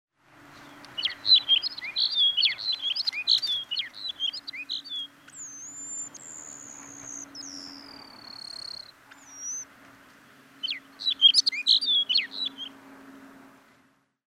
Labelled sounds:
Snow Bunting (Plectrophenax nivalis)
- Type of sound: song
- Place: Gaswell Road, Barrow, North Slope Borough, Alaska, United States
- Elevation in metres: 0
- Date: 2016-06-12 10:00
- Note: Song and high-pitched calls during display with fluttering wings